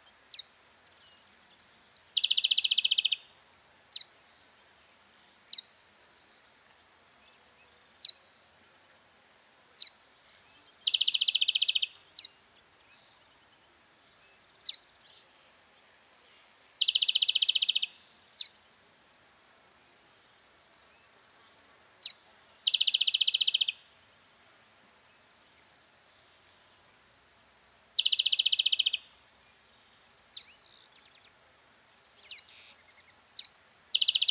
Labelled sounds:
Rufous-winged Sparrow (Peucaea carpalis)
- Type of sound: song